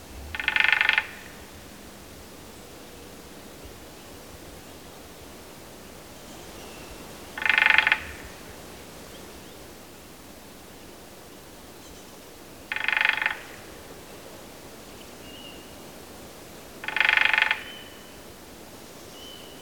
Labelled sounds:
Lesser Spotted Woodpecker (Dryobates minor)
- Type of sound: drumming